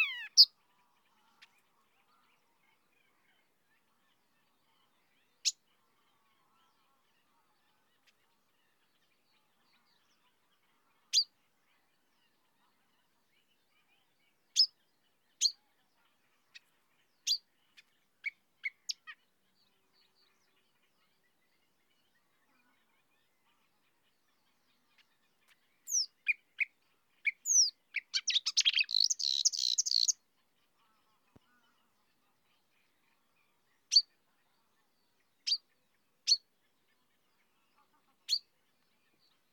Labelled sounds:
Marsh Warbler (Acrocephalus palustris)
- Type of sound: song